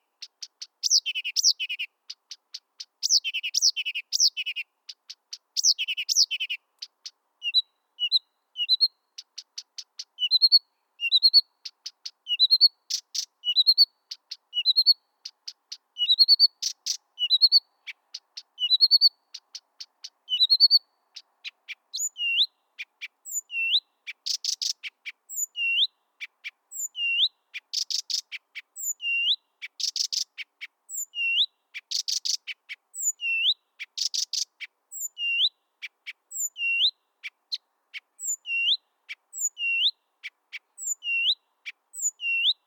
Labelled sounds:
Blyth's Reed Warbler (Acrocephalus dumetorum)
- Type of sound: song